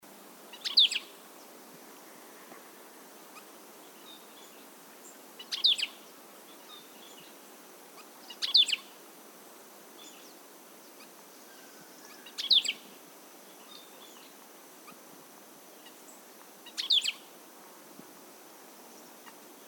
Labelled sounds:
Chestnut-breasted Chlorophonia (Chlorophonia pyrrhophrys)
- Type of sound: call
- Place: Tandayapa Valley, Pichincha, Ecuador
- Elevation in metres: 1930
- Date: 2000-12-07 09:30
- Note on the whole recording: Male. Same bird as XC6888